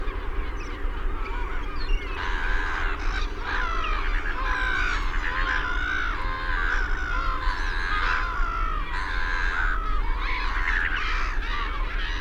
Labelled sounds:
Black-headed Gull (Chroicocephalus ridibundus)
- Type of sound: call
- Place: Suffolk Coastal District (near Gedgrave), Suffolk, England, United Kingdom
- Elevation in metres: 0
- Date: 2000-08-20
- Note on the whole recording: Black-headed gull soundscape ... RSPB Havergate Island ... not filtered ... parabolic ... noisy background